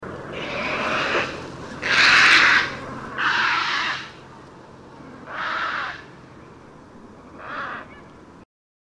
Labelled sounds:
Grey Heron (Ardea cinerea)
- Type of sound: flight call
- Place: Lapeyrouse, Ain, Auvergne-Rhône-Alpes, France
- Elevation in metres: 280
- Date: 2020-01-11 09:00